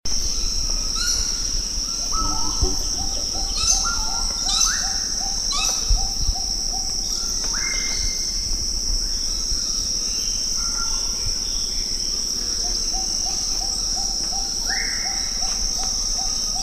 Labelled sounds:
Amboyna Cuckoo-Dove (Macropygia amboinensis)
- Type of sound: song
- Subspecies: amboinensis
- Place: Bara Village, Buru, Moluccas, Indonesia
- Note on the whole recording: Recorded in October 2012 by James Eaton